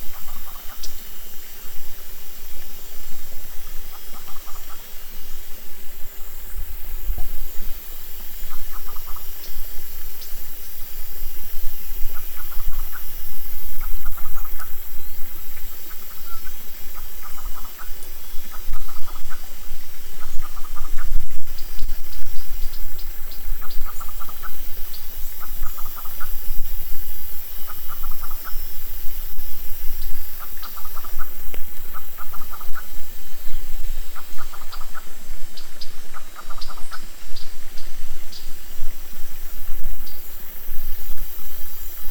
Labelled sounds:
Dusky-faced Tanager (Mitrospingus cassinii)
- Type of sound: song